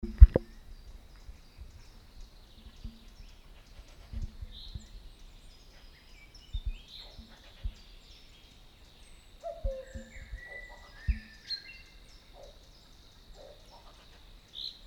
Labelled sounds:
Common Cuckoo (Cuculus canorus)
- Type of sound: song
- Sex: male
- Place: Gmina Milicz (near Niesułowice), milicki, Województwo dolnośląskie, Poland
- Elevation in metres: 110
- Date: 2016-05-02 09:30